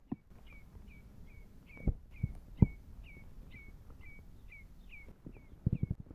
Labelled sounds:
Common Redshank (Tringa totanus)
- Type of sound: song
- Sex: male
- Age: adult
- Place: Cabanon du Nandou, Arles, Bouches-du-Rhône, Provence-Alpes-Côte d'Azur, France
- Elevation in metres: 0
- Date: 2023-04-23 09:30